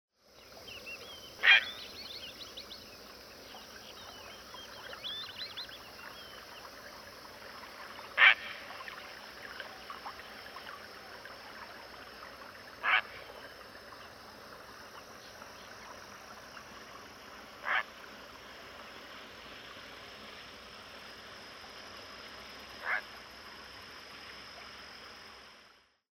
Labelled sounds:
Great Blue Heron (Ardea herodias)
- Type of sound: flight call
- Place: Orlando Wetlands, Christmas, Orange County, Florida, United States
- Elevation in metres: 0
- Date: 2013-10-14 08:35
- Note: flying over marsh in long straight flight some 10 meters off ground